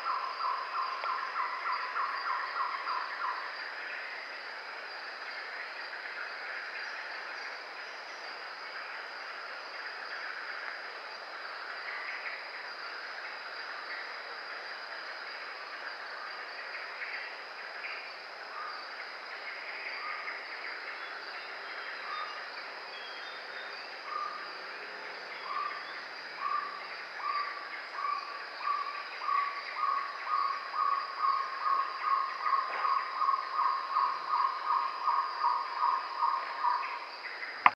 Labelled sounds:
Javan Owlet (Glaucidium castanopterum)
- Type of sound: song